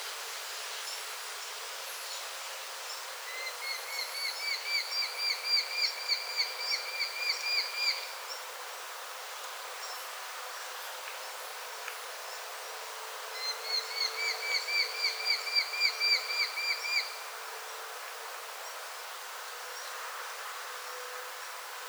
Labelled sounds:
Eurasian Hobby (Falco subbuteo)
- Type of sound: call